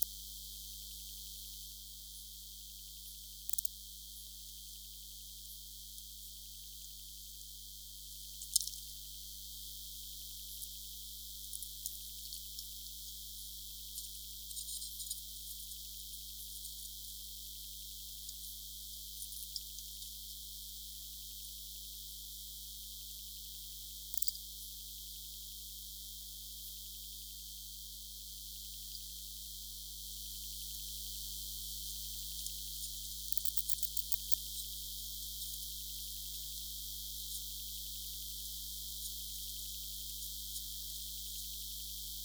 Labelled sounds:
Dodecanese Bright Bush-cricket (Poecilimon deplanatus)
- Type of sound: calling song